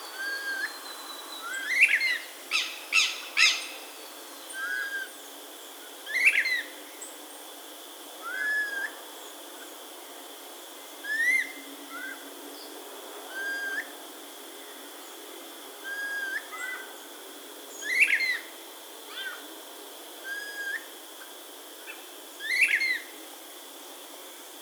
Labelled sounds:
Swainson's Flycatcher (Myiarchus swainsoni)
- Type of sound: song